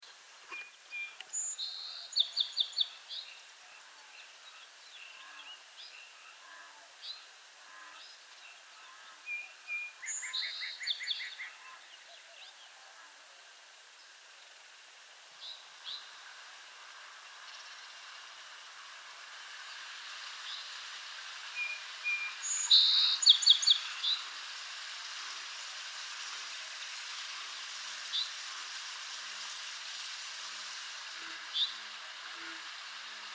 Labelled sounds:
Song Sparrow (Melospiza melodia)
- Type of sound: call, song
- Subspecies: rivularis
- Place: San Ignacio Oasis, Mulegé Municipality, Baja California Sur, Mexico
- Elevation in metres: 100
- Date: 2021-04-23 06:23